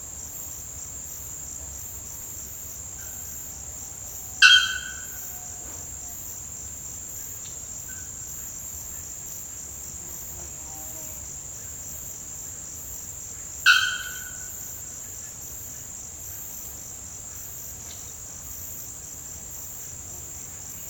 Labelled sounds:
Bare-throated Bellbird (Procnias nudicollis)
- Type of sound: call